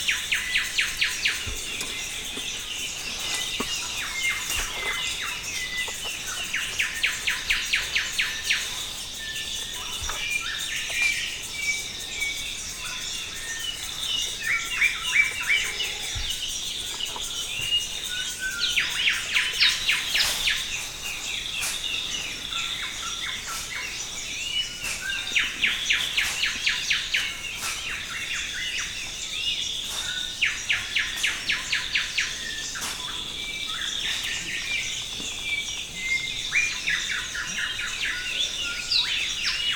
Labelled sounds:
Bougainville Whistler (Pachycephala richardsi)
- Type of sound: song